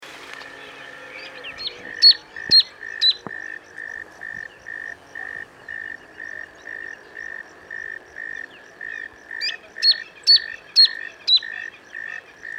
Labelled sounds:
Freckle-breasted Thornbird (Phacellodomus striaticollis)
- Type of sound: song
- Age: adult
- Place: Bagé, State of Rio Grande do Sul, Brazil
- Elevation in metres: 240
- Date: 2019-11-23 17:00